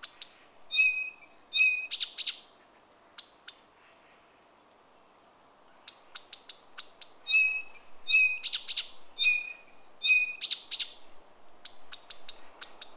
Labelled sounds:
Blyth's Reed Warbler (Acrocephalus dumetorum)